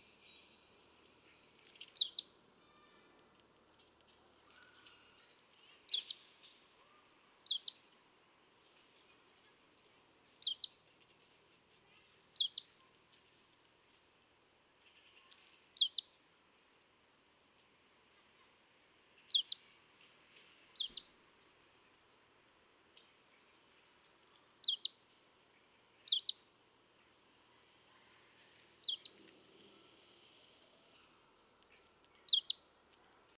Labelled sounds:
Hume's Leaf Warbler (Phylloscopus humei)
- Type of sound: call